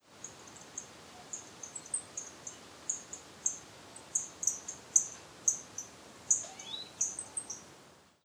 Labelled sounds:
Rustic Bunting (Emberiza rustica)
- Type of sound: call
- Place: Sönnerstgrundet, Umeå, Västerbottens län, Sweden
- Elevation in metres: 0
- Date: 2022-09-05 10:00